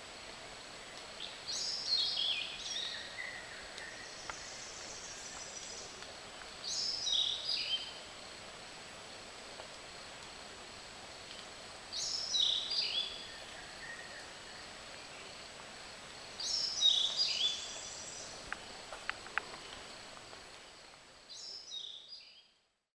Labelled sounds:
Black-headed Nightingale-Thrush (Catharus mexicanus)
- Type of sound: song